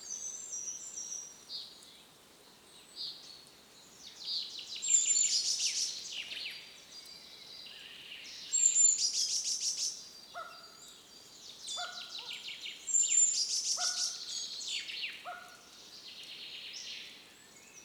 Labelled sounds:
Eurasian Blue Tit (Cyanistes caeruleus)
- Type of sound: call